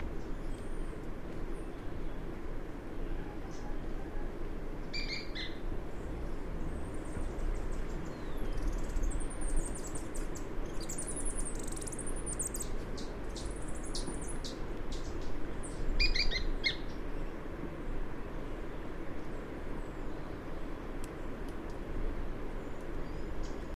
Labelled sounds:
Sulphur-bellied Tyrannulet (Mecocerculus minor)
- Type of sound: call